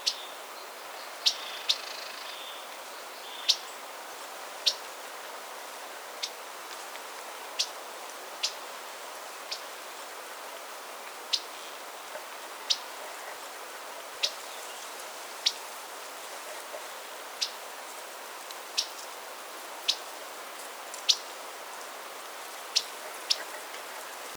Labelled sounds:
Red-breasted Chat (Granatellus venustus)
- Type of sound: call